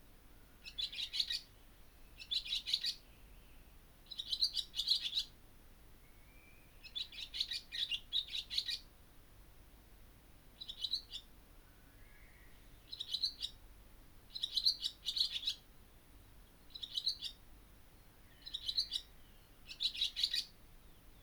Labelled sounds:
Barn Swallow (Hirundo rustica)
- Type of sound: song